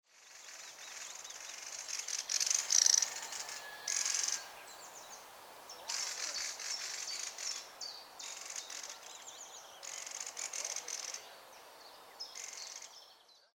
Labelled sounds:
Mistle Thrush (Turdus viscivorus)
- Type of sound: alarm call
- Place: Agnietenberg, Zwolle, Overijssel, Netherlands
- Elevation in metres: 2
- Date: 2012-04-08 10:23